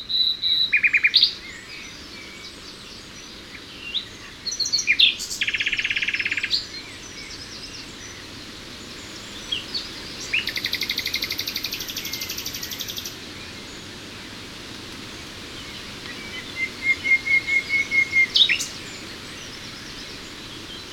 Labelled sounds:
Common Nightingale (Luscinia megarhynchos)
- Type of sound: song